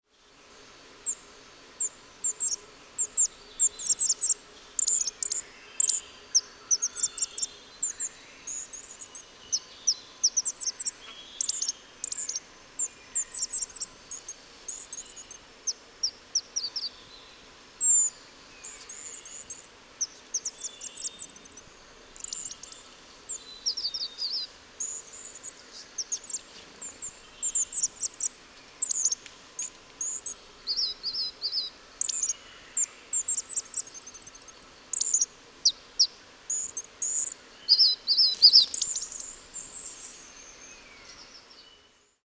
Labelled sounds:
Dusky-blue Flycatcher (Muscicapa comitata)
- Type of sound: song
- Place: Kibale National Park, Western Region, Uganda
- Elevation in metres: 1300
- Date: 2018-07-25 18:00
- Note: songs in response to playback from a bird perched low at the edge of tall forest along a road